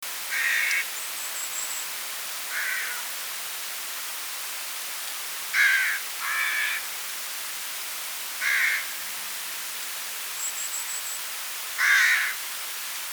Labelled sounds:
Rook (Corvus frugilegus)
- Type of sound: flight call
- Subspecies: frugilegus
- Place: Portree, Isle of Skye, Scotland, United Kingdom
- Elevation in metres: 80